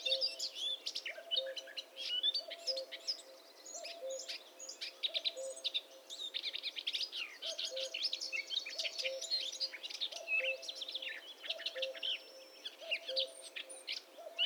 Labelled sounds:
Eurasian Blackcap (Sylvia atricapilla)
- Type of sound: song